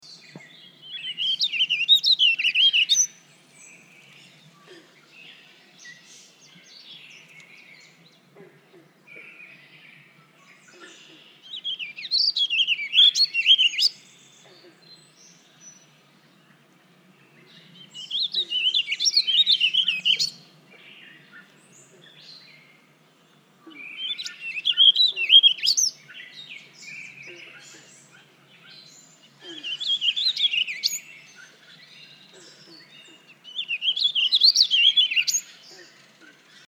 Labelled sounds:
Warbling Vireo (Vireo gilvus)
- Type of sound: song
- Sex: male
- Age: adult
- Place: HBHS Hollis, Hillsborough County, New Hampshire, United States
- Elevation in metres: 130
- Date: 2019-07-14 10:30